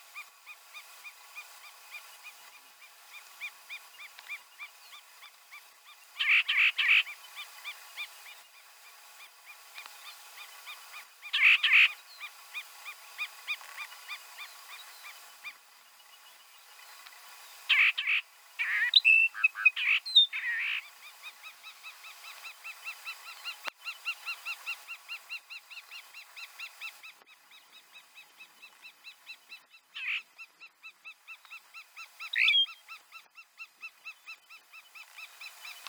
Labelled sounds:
Hildebrandt's Starling (Lamprotornis hildebrandti)
- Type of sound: song